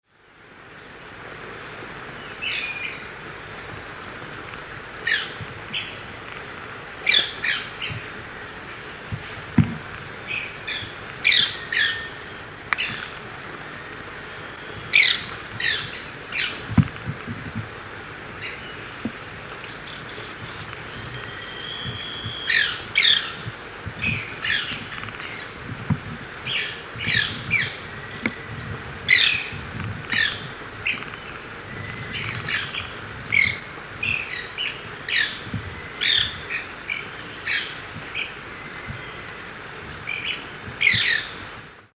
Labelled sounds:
White-bearded Manakin (Manacus manacus)
- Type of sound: call
- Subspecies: interior
- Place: Napo: Campococha area, Ecuador
- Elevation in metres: 640
- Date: 1995-12-27 15:35